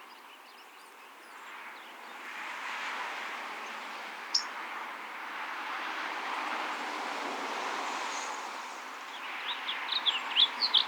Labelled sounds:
Blue Grosbeak (Passerina caerulea)